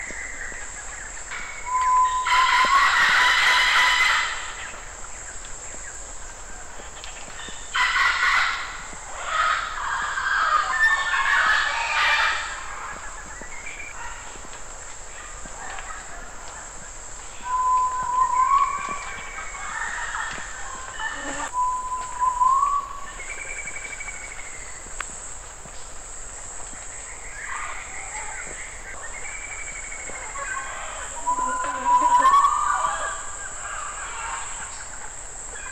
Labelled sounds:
Red-legged Tinamou (Crypturellus erythropus)
- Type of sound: song
- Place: Lower Rio Caura area, Bolivar 50 -, Venezuela
- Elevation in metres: 100
- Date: 1997-03-25 16:00